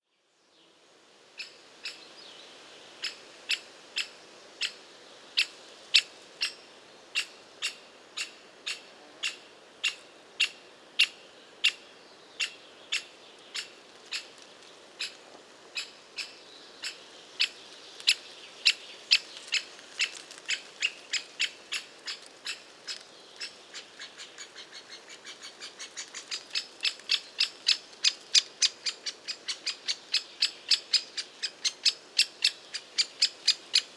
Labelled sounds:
Great Spotted Woodpecker (Dendrocopos major)
- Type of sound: begging call
- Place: Valmaotsa, Tartu, Tartu maakond, Estonia
- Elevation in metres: 50
- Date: 2021-06-16 09:30